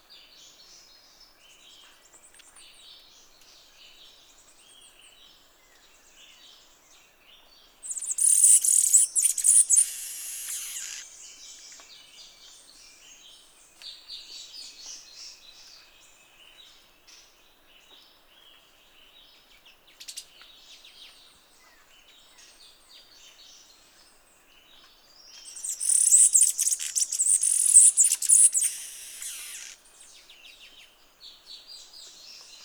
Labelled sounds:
Slaty Finch (Haplospiza rustica)
- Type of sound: song